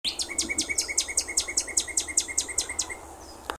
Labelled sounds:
Northern Cardinal (Cardinalis cardinalis)
- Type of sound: call, song
- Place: Veintinueve de Noviembre, Marín, Nuevo Leon, Mexico
- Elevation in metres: 340
- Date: 2023-07-08 07:51